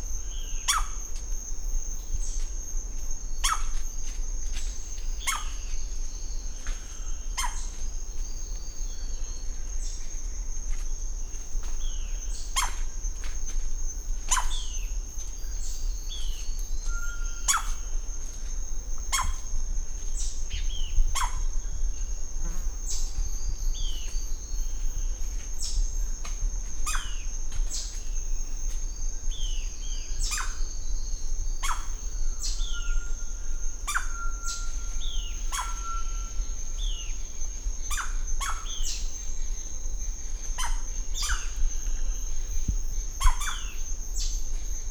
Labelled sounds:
Stresemann's Bristlefront (Merulaxis stresemanni)
- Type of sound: call